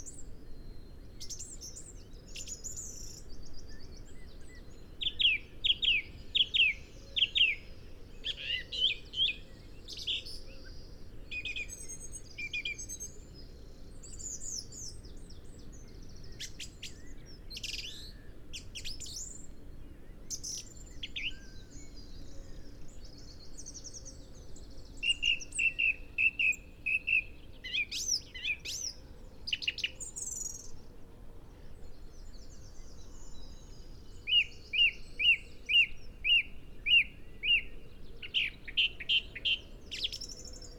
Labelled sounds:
Song Thrush (Turdus philomelos)
- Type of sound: song